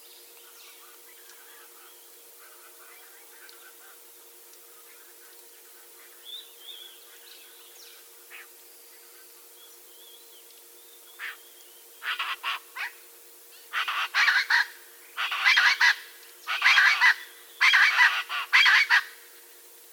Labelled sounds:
Chaco Chachalaca (Ortalis canicollis)
- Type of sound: song